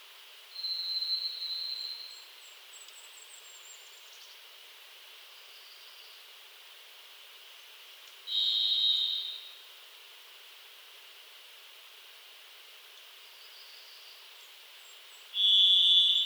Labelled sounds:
Varied Thrush (Ixoreus naevius)
- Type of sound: song